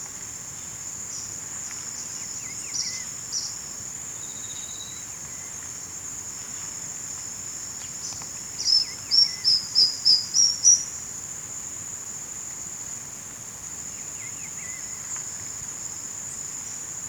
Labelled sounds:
Esmeraldas Antbird (Sipia nigricauda)
- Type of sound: song